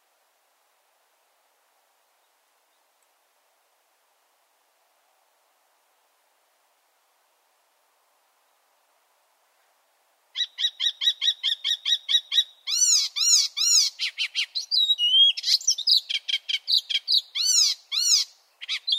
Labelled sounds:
Icterine Warbler (Hippolais icterina)
- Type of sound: song